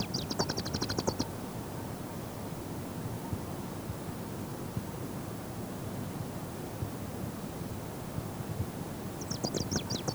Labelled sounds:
Bright-rumped Yellow Finch (Sicalis uropigyalis)
- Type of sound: song